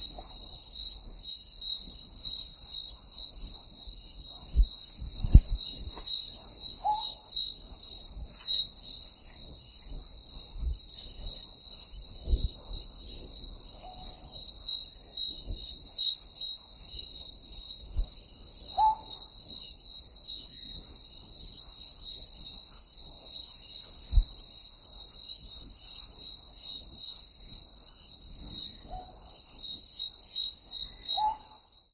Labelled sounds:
Sunda Scops Owl (Otus lempiji)
- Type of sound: song